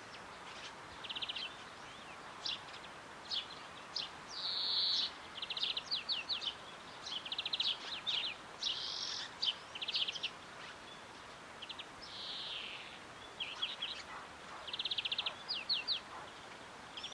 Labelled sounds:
European Greenfinch (Chloris chloris)
- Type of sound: song